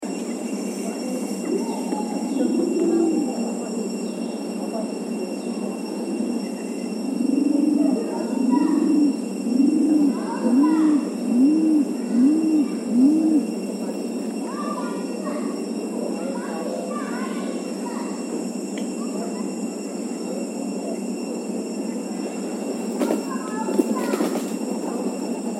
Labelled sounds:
Pied Imperial Pigeon (Ducula bicolor)
- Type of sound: call
- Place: Pulau Perhentian Besar, Terengganu, Malaysia
- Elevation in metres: 20
- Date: 2014-07-24 15:55